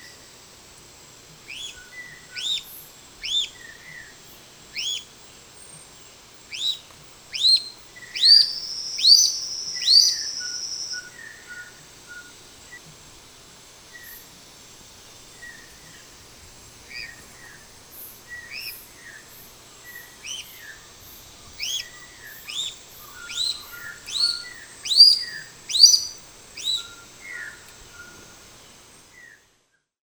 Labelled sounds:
Orange-eyed Flatbill (Tolmomyias traylori)
- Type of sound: song